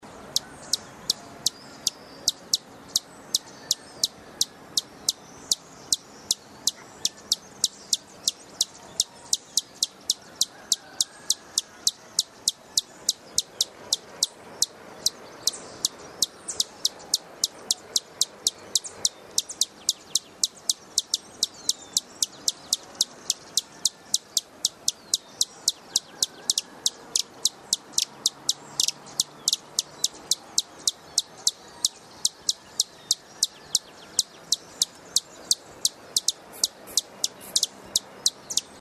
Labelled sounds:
Sparkling Violetear (Colibri coruscans)
- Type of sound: call
- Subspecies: coruscans
- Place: Parque Universitario (PUEAR), Universidad Nacional de Loja, Loja, Ecuador
- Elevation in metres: 2270
- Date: 2012-05-12 07:00